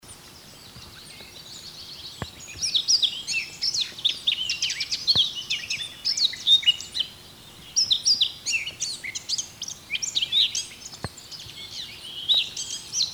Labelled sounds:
Eurasian Blackcap (Sylvia atricapilla)
- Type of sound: song
- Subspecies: atricapilla
- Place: Sweden Hallands Väderö, Sweden
- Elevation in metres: 10
- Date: 2011-05-06 08:20